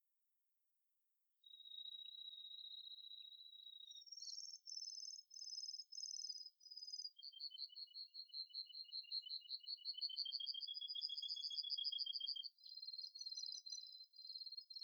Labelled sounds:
Brewer's Sparrow (Spizella breweri)
- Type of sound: song
- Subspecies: taverneri
- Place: Unorganized Yukon (near Destruction Bay), Yukon, Yukon, Canada
- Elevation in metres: 1500
- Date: 2019-06-25 06:00